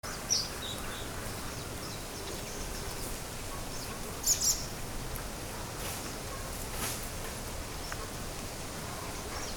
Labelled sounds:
Barn Swallow (Hirundo rustica)
- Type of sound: flight call
- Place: Toysi, Batyrevskiy rayon, Chuvash Republic, Russian Federation
- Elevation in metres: 90
- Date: 2014-07-26 08:00